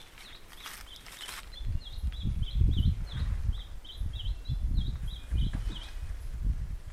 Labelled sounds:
Mountain Thrush (Turdus plebejus)
- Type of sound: song
- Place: Mogotón 1800 m, Nueva Segovia, Nicaragua
- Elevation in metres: 1900
- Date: 2018-05-11 16:30
- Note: Recording not modified Pine-oak forest to mountain broadleaf forest